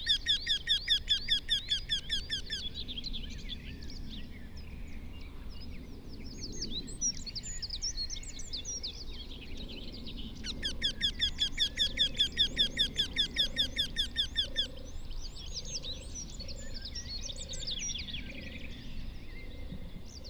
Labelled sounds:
Eurasian Wryneck (Jynx torquilla)
- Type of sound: song